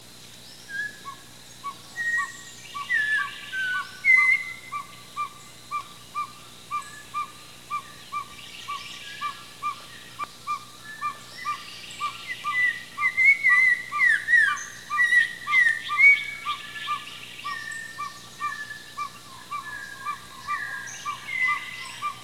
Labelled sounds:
Audubon's Oriole (Icterus graduacauda)
- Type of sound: ID certainty 100%. (Archiv. tape 101 side A track 17 seq. C)